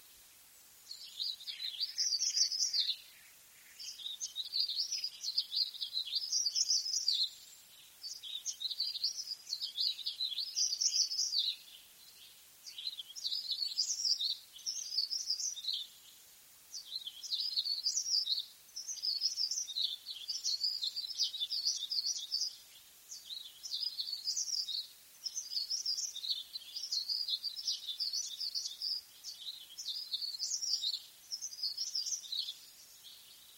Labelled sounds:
Mountain Leaf Warbler (Phylloscopus trivirgatus)
- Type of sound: song
- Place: Mount Kinabalu, Liwagu River trail, Sabah, Borneo, Malaysia
- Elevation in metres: 1700
- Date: 2015-04-09 09:30